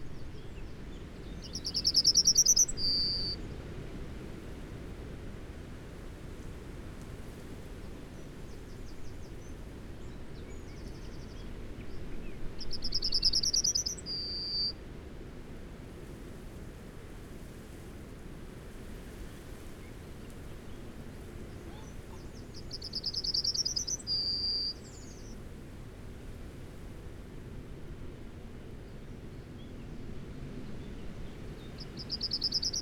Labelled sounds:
Yellowhammer (Emberiza citrinella)
- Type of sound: song